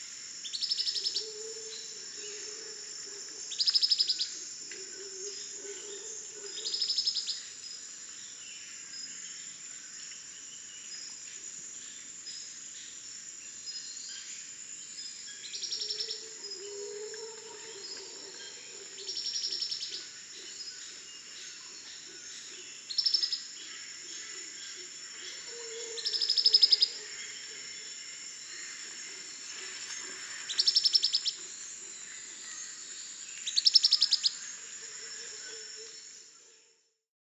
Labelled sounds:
Blue-crowned Manakin (Lepidothrix coronata)
- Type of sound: call